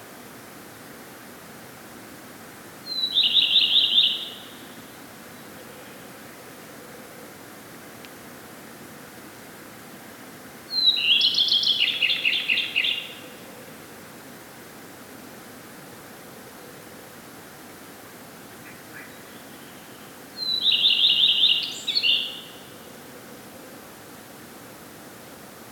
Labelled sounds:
Common Redstart (Phoenicurus phoenicurus)
- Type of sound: song